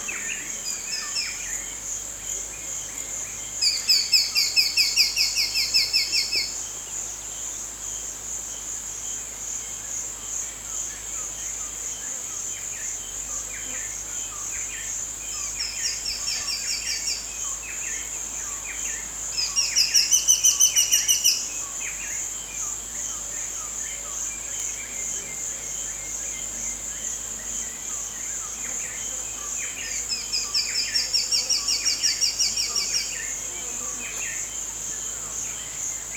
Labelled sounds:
Little Sparrowhawk (Accipiter minullus)
- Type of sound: call
- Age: juvenile
- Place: Choma, Southern, Zambia
- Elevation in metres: 1400
- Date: 2015-12-22 15:30